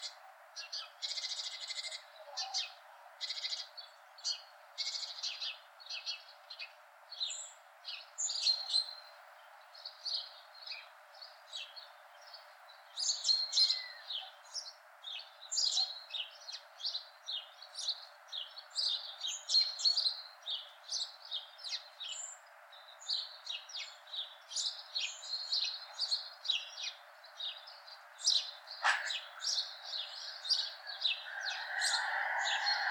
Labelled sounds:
Eurasian Tree Sparrow (Passer montanus)
- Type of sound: song